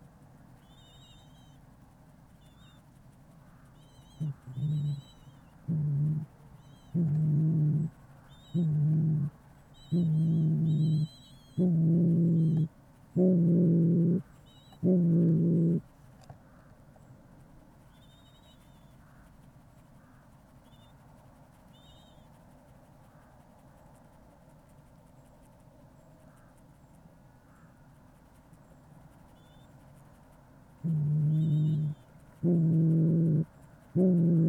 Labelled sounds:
Stock Dove (Columba oenas)
- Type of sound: call